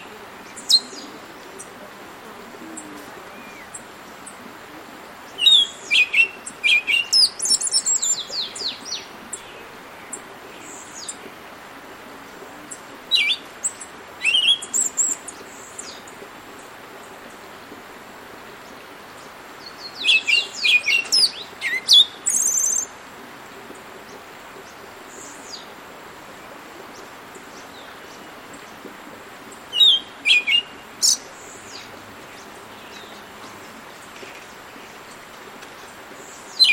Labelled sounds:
Pale-eyed Thrush (Turdus leucops)
- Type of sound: song